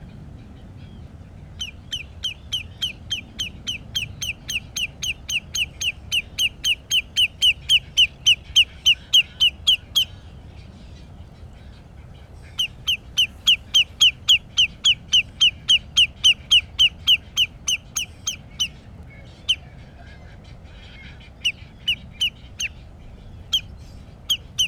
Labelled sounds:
Lesser Yellowlegs (Tringa flavipes)
- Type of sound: alarm call
- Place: Stratton Island, York County, Maine, United States
- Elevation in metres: 10
- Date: 2019-08-05 14:00
- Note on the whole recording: Mics set at edge of pond in the center of the island and left running. Zoom H5+FEL Clippy EM172